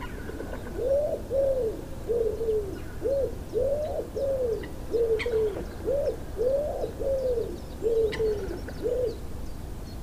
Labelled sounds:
Common Wood Pigeon (Columba palumbus)
- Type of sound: call
- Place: 's-Gravenzande, Westland, Zuid-Holland, Netherlands
- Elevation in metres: 0
- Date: 2021-06-13 06:00